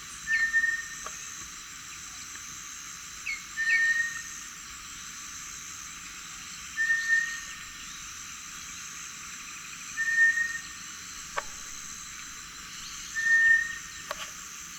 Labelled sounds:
Bartlett's Tinamou (Crypturellus bartletti)
- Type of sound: song